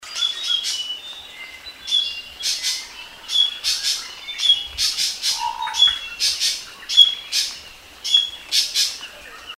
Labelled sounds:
Sharpe's Drongo (Dicrurus sharpei)
- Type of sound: song
- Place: Mankon Sacred Forest, Mankon, Cameroon
- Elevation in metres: 1300
- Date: 2012-04-03
- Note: Singing from upper canopy of short forest near the edge